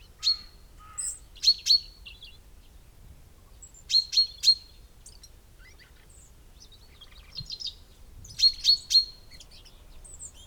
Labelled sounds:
Common Chaffinch (Fringilla coelebs)